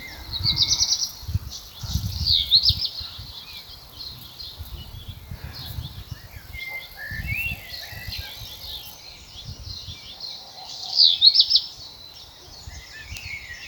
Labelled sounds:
Black Redstart (Phoenicurus ochruros)
- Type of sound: aberrant, song
- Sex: male
- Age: adult
- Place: Ciney, Namur, Wallonie, Belgium
- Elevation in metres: 220
- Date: 2020-05-09 12:30
- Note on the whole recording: hybrid male Black Redstart x Common Redstrart Phoenicurus ochruros X phoenicurus